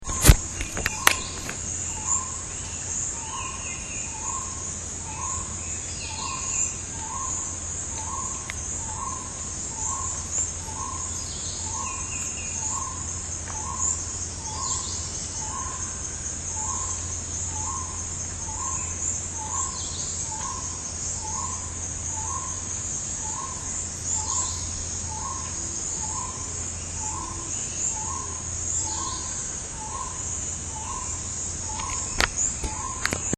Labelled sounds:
Marbled Wood Quail (Odontophorus gujanensis)
- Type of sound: song
- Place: Limbo Hunt Club Plot, Pipeline Road (Camino del Oleoducto); Colon Province, Republic of Panama, Panama
- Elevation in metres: 50
- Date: 2011-05-14